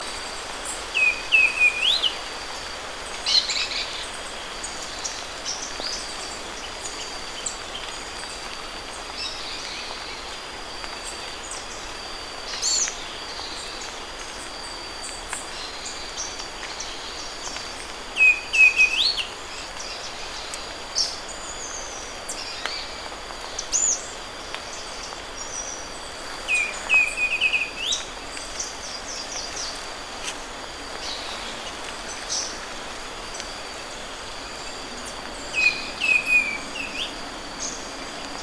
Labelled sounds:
Black-and-white Becard (Pachyramphus albogriseus)
- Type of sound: song
- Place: El Morro - Aricagua road, Merida 1000 -, Venezuela
- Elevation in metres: 2500
- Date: 2000-07-30 14:00